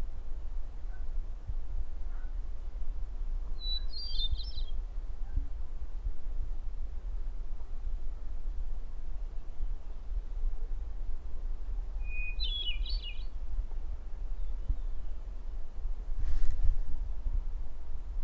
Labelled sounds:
Hermit Thrush (Catharus guttatus)
- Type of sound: song